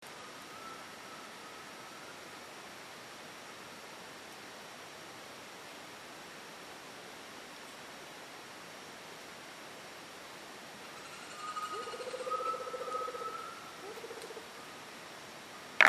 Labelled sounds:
Amazonian Motmot (Momotus momota)
- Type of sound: song
- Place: Porto Estrela, Mato Grosso, Brazil
- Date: 2017-07-03 06:00